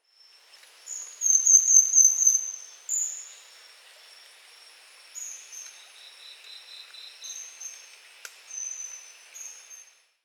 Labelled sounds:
Chestnut-naped Forktail (Enicurus ruficapillus)
- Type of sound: call
- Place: Sri Phang Nga National Park, Khura Buri, Chang Wat Phang-nga, Thailand
- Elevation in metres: 70
- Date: 2016-04-14 18:00